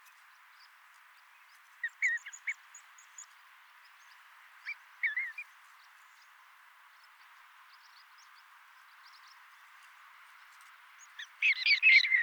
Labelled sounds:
European Golden Plover (Pluvialis apricaria)
- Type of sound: call
- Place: Grosseto, Provincia di Grosseto, Toscana, Italy
- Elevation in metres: 0
- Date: 2014-12-01 16:00